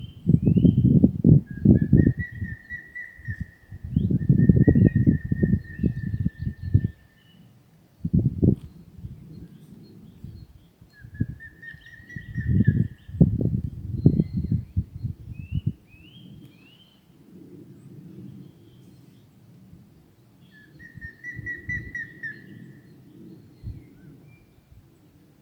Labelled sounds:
Grey-headed Woodpecker (Picus canus)
- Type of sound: song
- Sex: male
- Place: Gmina Przysucha, przysuski, mazowieckie, Poland
- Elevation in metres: 320
- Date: 2018-04-05 17:30